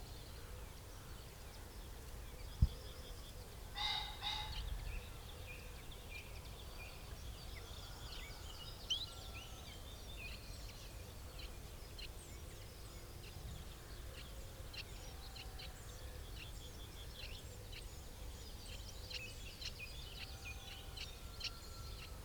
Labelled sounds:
Common Chiffchaff (Phylloscopus collybita)
- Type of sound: call